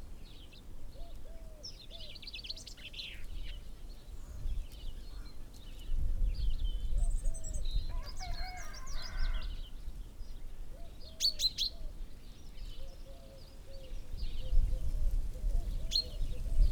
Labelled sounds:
Common Chaffinch (Fringilla coelebs)